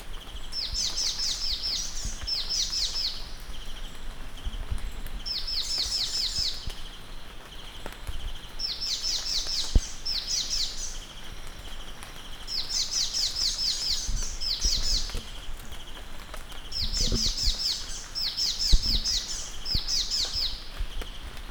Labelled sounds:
Red-capped Forest Warbler (Artisornis metopias)
- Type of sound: call
- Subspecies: altus
- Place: Uluguru Mts., Tanzania
- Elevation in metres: 1600
- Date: 2015-11-10 08:00